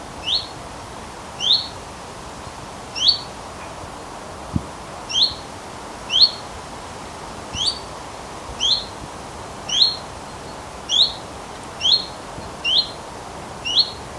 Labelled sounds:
Common Chiffchaff (Phylloscopus collybita)
- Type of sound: call
- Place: Mölndal, Mölndal Municipality, Västra Götalands län, Sweden
- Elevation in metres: 30
- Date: 2021-08-18 09:00
- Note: recorded with videmic me and a FP2. 6 db noisereduction with audacity